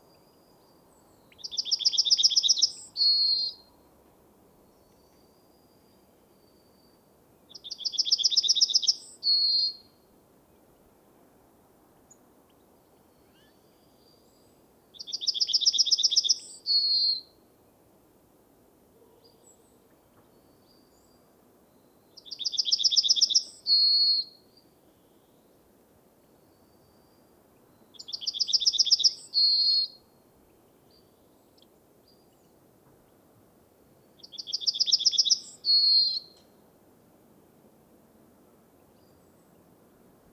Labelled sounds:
Yellowhammer (Emberiza citrinella)
- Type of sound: song